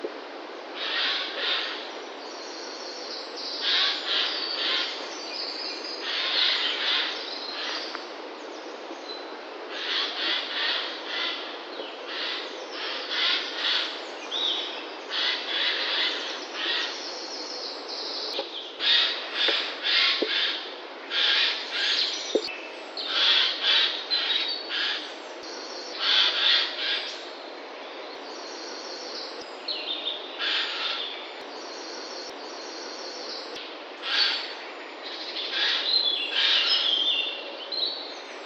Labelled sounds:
Eurasian Jay (Garrulus glandarius)
- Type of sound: call
- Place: Pau, Pyrénées-Atlantiques, Aquitaine, France
- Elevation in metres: 220
- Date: 2013-06-24 09:00